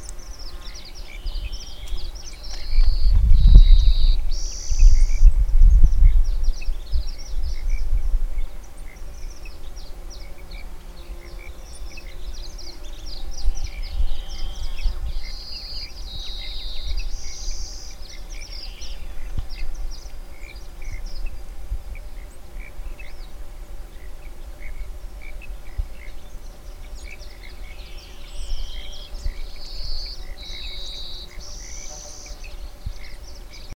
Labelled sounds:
Plain-colored Seedeater (Catamenia inornata)